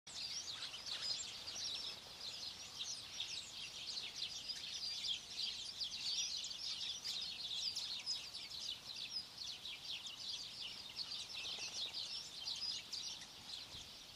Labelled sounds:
Spanish Sparrow (Passer hispaniolensis)
- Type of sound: alarm call, call, flight call, song
- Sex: female, male
- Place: brazo del este, sevilla, andalucía, Spain
- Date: 2015-10-10
- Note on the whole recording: Parte 4 de 4. Songscape de gorrión moruno. El gorrión moruno es una especie de hábitos gregarios que ha prosperado en esta zona hasta llegar a una población de decenas de miles de ejemplares. En la época en que esta grabación se realiza el arroz está ya maduro y aún por cosechar en gran parte, y estos pájaros salen al amanecer de los tarays donde duermen para comer en los campos de cultivo. Como el alimento es fácil y se llenan enseguida regresan pronto a sus zonas de reposo para hacer la digestión, sobre las once o doce de la mañana. Al amanecer el cielo se cubre de una procesión ininterrumpida de gorriones que van a los arrozales y el paso puede durar más de media hora. En el audio se oyen al principio sólo unos pocos ejemplares que se quedan por la zona. Posteriormente se empiezan a oír bandadas de ejemplares en vuelo que se mueven por la zona, una vez saciados de cereal, para elegir un punto de descanso. En ocasiones todos despegan simultáneamente y se puede escuchar el sonido de miles de alas batidas a la vez. Finalmente todos van llegando a los tarays hasta que el sonido de tantas voces se vuelve ensordecedor. La grabación fue obtenida por audiotrampeo, dejando el receptor colgado durante horas de un taray. El ecosistema consiste en zonas de cultivo de arrozal con su sistema de canales de riego rodeados de vegetación que en origen era eneal y carrizal pero está siendo sustituído por el taray a causa de la desecación y del sobrepastoreo del ganado. Además quedan algunas zonas esteparias aledañas a marismas y algunas regiones con almajo, pero cada vez son menos